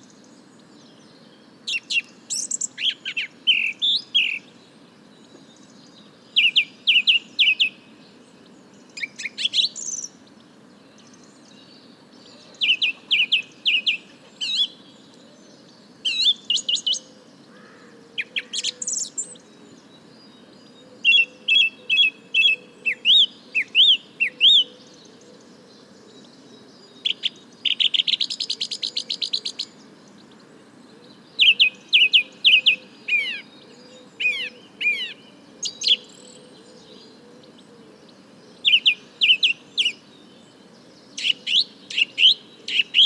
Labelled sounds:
Song Thrush (Turdus philomelos)
- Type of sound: song